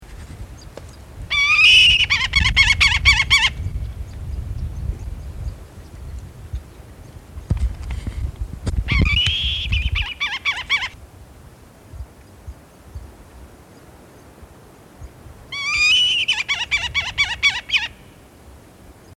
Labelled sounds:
White-tailed Hawk (Geranoaetus albicaudatus)
- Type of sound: call
- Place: Fazenda Inhacica, Diamantina, MG., Brazil
- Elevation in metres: 1019
- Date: 2007-07-17 09:39